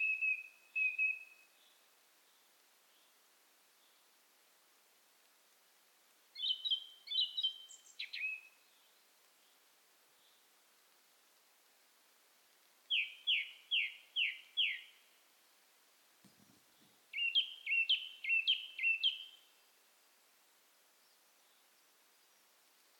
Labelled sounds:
Song Thrush (Turdus philomelos)
- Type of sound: song